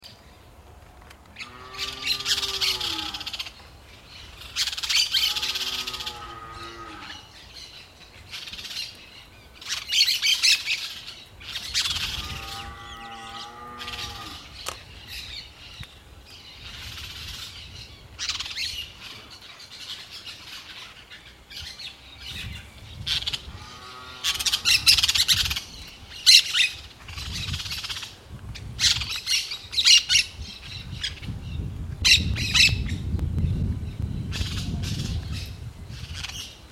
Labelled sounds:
Yellow-chevroned Parakeet (Brotogeris chiriri)
- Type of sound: call
- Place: Eldorado, Mato Grosso do Sul state, Brazil
- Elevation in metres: 340
- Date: 2008-12-13 16:57